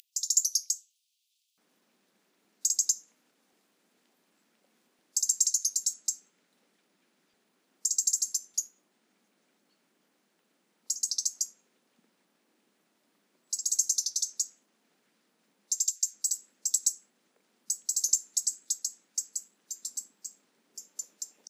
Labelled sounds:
European Robin (Erithacus rubecula)
- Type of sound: call
- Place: Oder-Spree (near Spreenhagen), Brandenburg, Germany
- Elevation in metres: 40
- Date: 2021-08-29 05:39